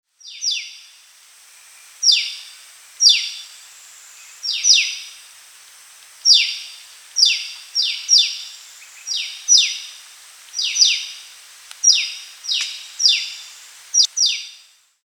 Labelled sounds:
Andaman Drongo (Dicrurus andamanensis)
- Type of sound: call
- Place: Chiriya Tappu, South Andaman, India
- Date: 1997-01-06